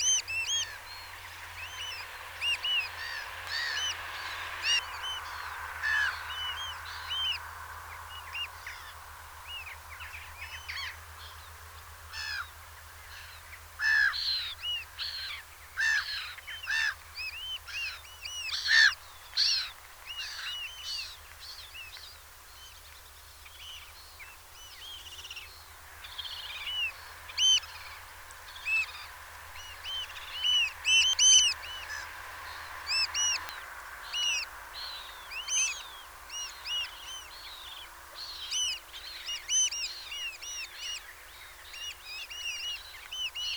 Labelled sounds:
Eurasian Oystercatcher (Haematopus ostralegus)
- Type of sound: call